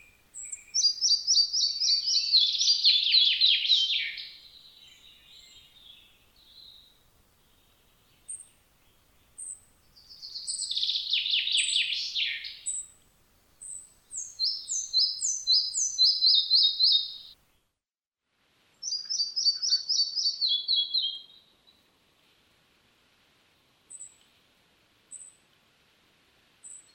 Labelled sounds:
Red-breasted Flycatcher (Ficedula parva)
- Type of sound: song